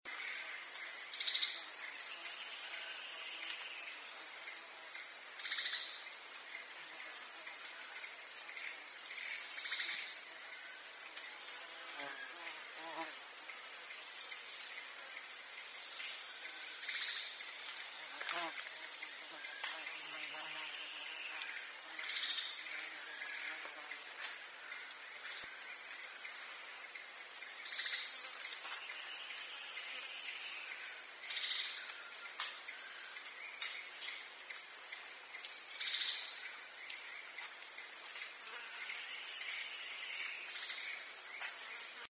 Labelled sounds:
Ocellated Woodcreeper (Xiphorhynchus ocellatus)
- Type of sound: call
- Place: PN Jau 2, State of Amazonas, Brazil
- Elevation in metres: 20
- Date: 2015-09-13 16:30